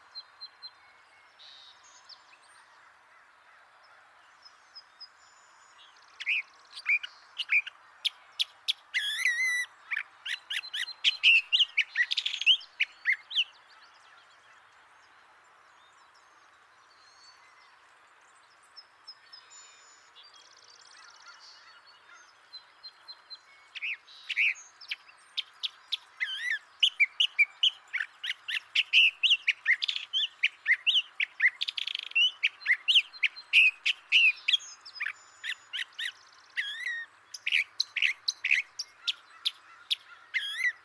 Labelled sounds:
California Thrasher (Toxostoma redivivum)
- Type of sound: song